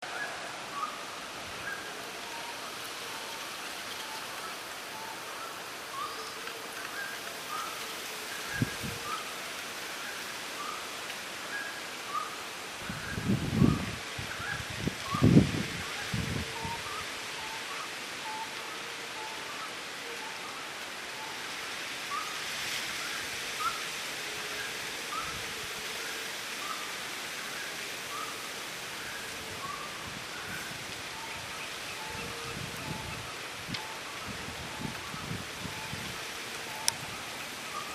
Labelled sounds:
Grey-cowled Wood Rail (Aramides cajaneus)
- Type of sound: song
- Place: Araranguá, Araranguá, Santa Catarina, Brazil
- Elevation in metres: 10
- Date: 2011-08-21 09:00